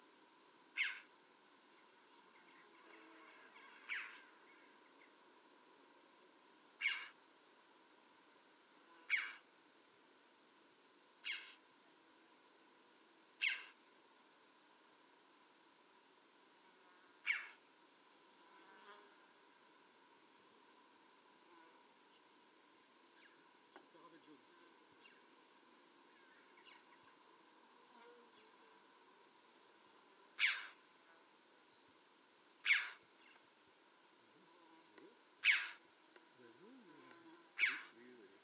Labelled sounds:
Red-billed Chough (Pyrrhocorax pyrrhocorax)
- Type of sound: call, flight call
- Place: Arrondissement de Saint-Jean-de-Maurienne (near Villarodin-Bourget), Savoie, Auvergne-Rhône-Alpes, France
- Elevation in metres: 1900
- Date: 2022-05-29 09:00